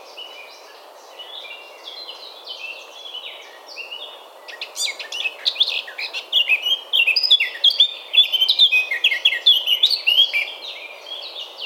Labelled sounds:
Eurasian Blackcap (Sylvia atricapilla)
- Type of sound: song